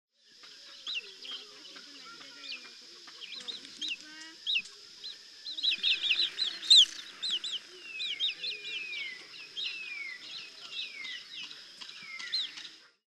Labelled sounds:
Magpie Mannikin (Spermestes fringilloides)
- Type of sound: call
- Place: North of Chiengi, Luapula province, Zambia
- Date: 2016-09-19 06:15